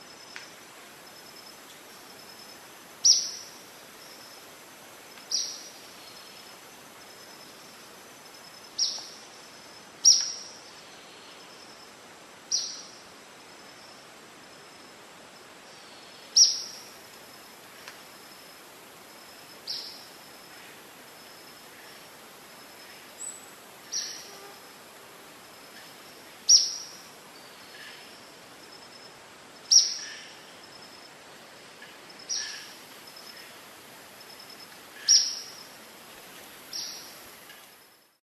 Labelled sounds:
Ornate Flycatcher (Myiotriccus ornatus)
- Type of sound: call